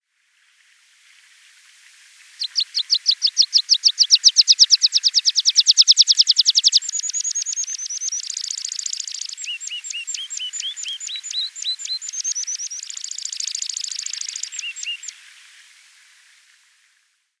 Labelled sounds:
European Rock Pipit (Anthus petrosus)
- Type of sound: song
- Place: Træna, Nordland, Norway
- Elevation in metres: 0
- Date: 2015-05-23 05:00